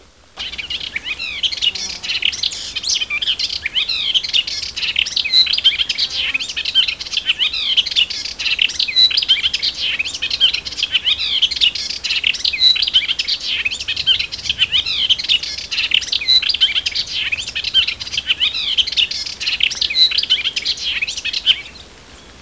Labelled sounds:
Subalpine Warbler (Sylvia cantillans)
- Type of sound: song
- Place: Osa river, Orbetello, Italy
- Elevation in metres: 0
- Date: 2004-06-06 12:00